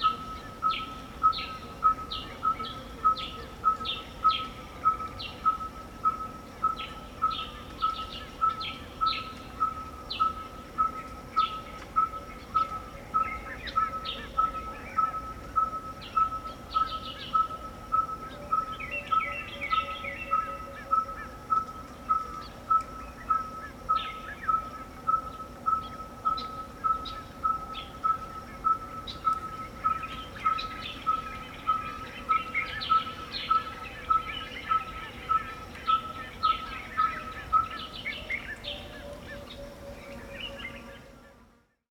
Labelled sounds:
Yellow-fronted Tinkerbird (Pogoniulus chrysoconus)
- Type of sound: song